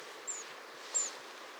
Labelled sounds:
Eurasian Wren (Troglodytes troglodytes)
- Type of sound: Call like OBP, begging call, call
- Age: juvenile
- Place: Ouessant, Finistère, Bretagne, France
- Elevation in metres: 20
- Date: 2020-08-16 09:00